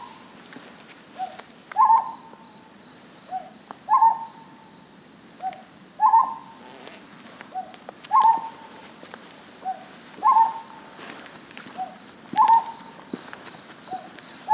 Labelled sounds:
Ryukyu Scops Owl (Otus elegans)
- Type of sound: song
- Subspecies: elegans
- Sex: male
- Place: Amami National forest, north part of Amami, Japan
- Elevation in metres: 260
- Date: 2018-03-02 19:30